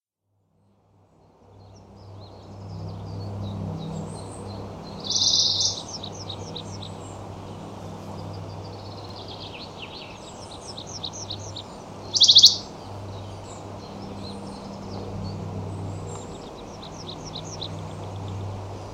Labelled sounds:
Western Bonelli's Warbler (Phylloscopus bonelli)
- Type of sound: song
- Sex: male
- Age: adult
- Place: Breno, Provincia di Brescia, Lombardia, Italy
- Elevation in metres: 1400
- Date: 2021-06-13 09:49